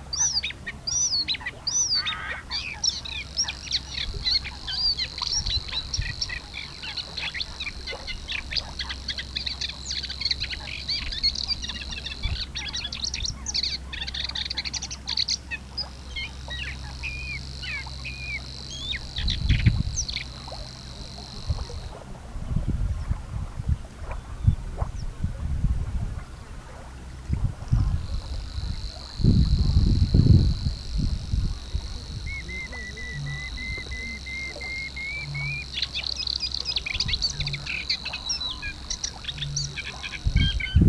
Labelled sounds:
Moustached Warbler (Acrocephalus melanopogon)
- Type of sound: song